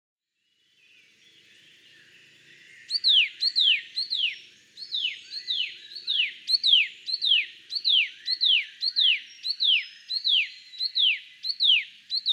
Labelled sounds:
Buff-breasted Babbler (Pellorneum tickelli)
- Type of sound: song
- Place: Golfcourse area. Fraser's Hill (Bukit Fraser), Pahang, Malaysia
- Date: 2014-05-29 07:30